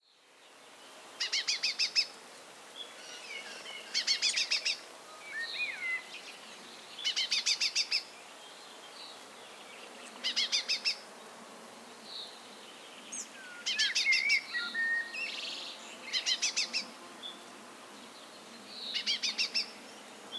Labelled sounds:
Common Chaffinch (Fringilla coelebs)
- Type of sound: call
- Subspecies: moreletti
- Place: Azores, Portugal
- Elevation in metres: 460
- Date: 2015-07-05 09:30